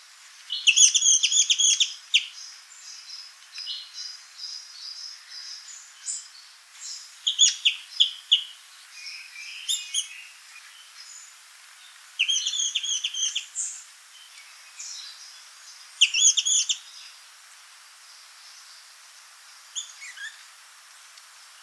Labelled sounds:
Black-and-white Becard (Pachyramphus albogriseus)
- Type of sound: call, song
- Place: Mindo (near San Carlos), Cantón San Miguel de Los Bancos, Pichincha, Ecuador
- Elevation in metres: 1600
- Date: 2023-10-02 09:00